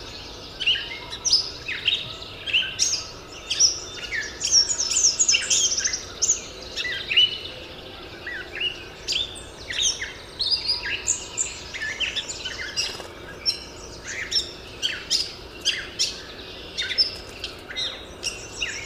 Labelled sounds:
Grey Catbird (Dumetella carolinensis)